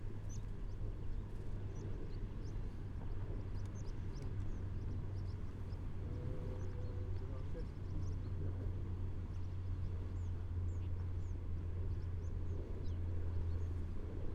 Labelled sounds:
Olive-backed Pipit (Anthus hodgsoni)
- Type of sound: flight call
- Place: Nabben, Skanör-Falsterbo, Vellinge Municipality, Skåne County, Sweden
- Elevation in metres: 0
- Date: 2023-10-02 07:42
- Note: Bird only seen from below, when flying over, not good enough to ID. Bird heard a few times when passing the observation point. File edited, and cut to include best calls. Based on same recording as XC837162